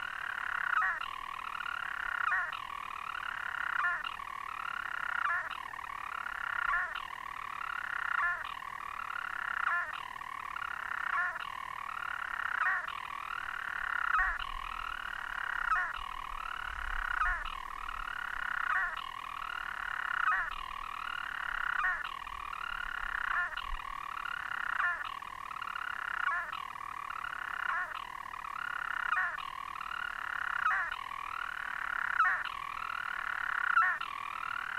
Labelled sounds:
European Storm Petrel (Hydrobates pelagicus)
- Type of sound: song